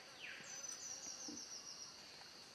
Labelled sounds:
White-eyed Stipplethroat (Epinecrophylla leucophthalma)
- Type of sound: song
- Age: adult
- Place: Trilha de águas claras - Serra dos Carajás, Pará, Brazil
- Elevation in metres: 400
- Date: 2023-09-09 9:23
- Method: in the hand